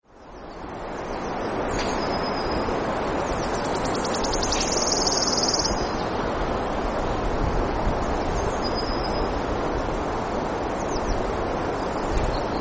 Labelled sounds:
Wood Warbler (Phylloscopus sibilatrix)
- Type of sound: song
- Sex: male
- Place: Puttenham Common, United Kingdom
- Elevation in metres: 90
- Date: 2021-04-25 12:47